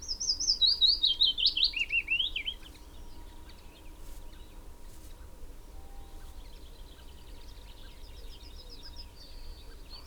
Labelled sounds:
Willow Warbler (Phylloscopus trochilus)
- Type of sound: song